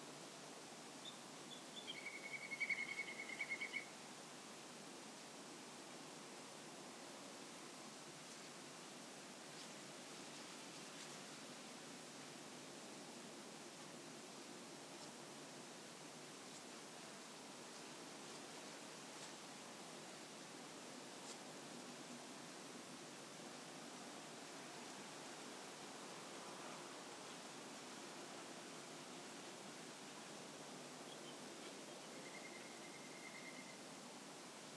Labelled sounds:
Little Grebe (Tachybaptus ruficollis)
- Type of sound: flight call, nocturnal flight call
- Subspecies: ruficollis
- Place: Knott End-on-Sea, Fylde, Lancashire, England, United Kingdom
- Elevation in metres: 0
- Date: 2017-05-26 00:26